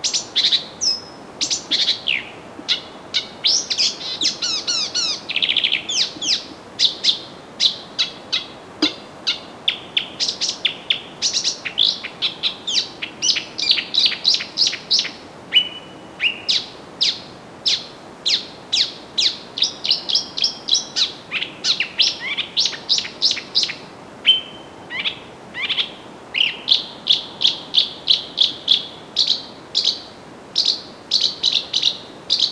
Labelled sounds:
Marsh Warbler (Acrocephalus palustris)
- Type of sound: song